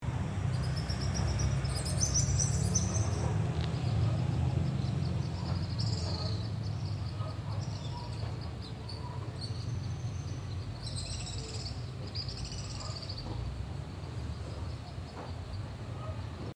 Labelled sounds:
House Swift (Apus nipalensis)
- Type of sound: flight call
- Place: Lampang, Mueang Lampang District, Lampang, Thailand
- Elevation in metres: 240
- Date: 2014-03-26 18:30
- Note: Colony of house swifts